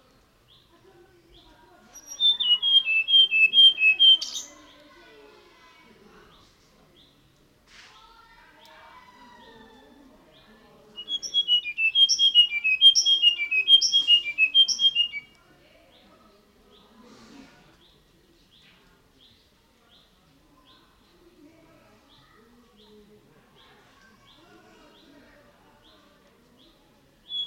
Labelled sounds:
Chinese Blue Flycatcher (Cyornis glaucicomans)
- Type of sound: song